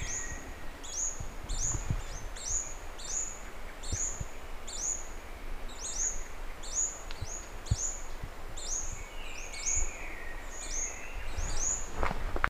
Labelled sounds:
Madeira Firecrest (Regulus madeirensis)
- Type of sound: call